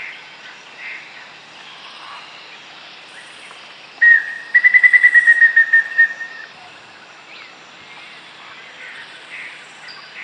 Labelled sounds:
Black-faced Antthrush (Formicarius analis)
- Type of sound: song